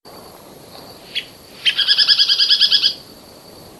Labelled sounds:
Checkered Woodpecker (Veniliornis mixtus)
- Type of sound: song
- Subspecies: cancellatus
- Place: Alto Araguaia, Mato Grosso, Brazil
- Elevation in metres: 650
- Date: 2013-08-21 17:30